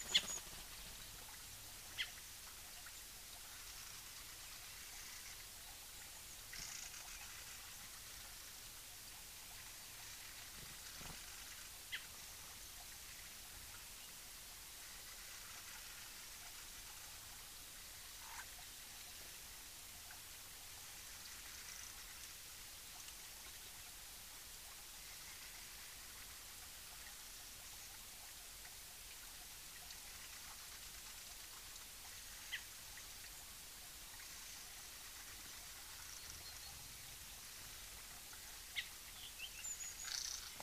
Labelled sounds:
Mistle Thrush (Turdus viscivorus)